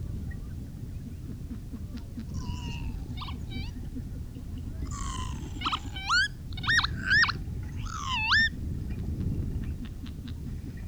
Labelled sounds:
Northern Lapwing (Vanellus vanellus)
- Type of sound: call, flight call
- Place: Oldzeyte, O'lziit, Ovorkhangai, Mongolia
- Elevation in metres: 1700
- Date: 2023-05-28 23:52